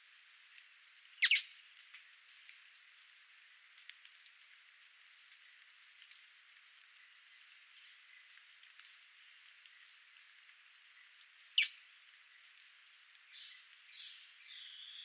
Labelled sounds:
Ash-colored Tapaculo (Myornis senilis)
- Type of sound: call